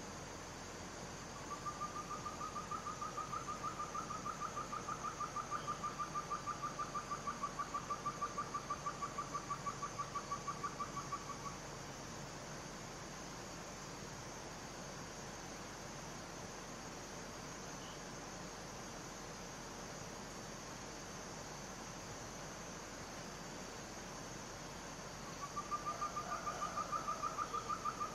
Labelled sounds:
Pacific Pygmy Owl (Glaucidium peruanum)
- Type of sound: song
- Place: Puerto Quito, Puerto Quito, Pichincha, Ecuador
- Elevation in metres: 140
- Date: 2019-12-06 04:50